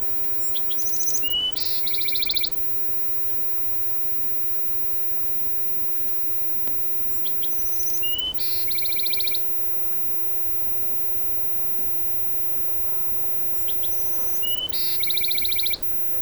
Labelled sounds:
Bewick's Wren (Thryomanes bewickii)
- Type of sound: song
- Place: Big Santa Anita Canyon, San Gabriel Mountains, Los Angeles County, California, United States
- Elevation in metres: 980
- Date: 2013-02-24 11:02
- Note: Recorded on the Mt. Zion Trail in Big Santa Anita Canyon. The bird was singing in chaparral